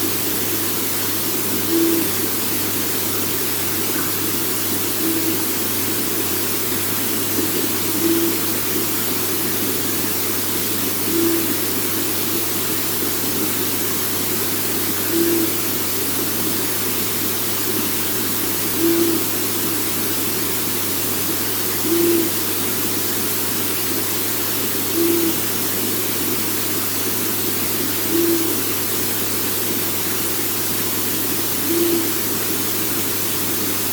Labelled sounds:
Long-eared Owl (Asio otus)
- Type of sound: song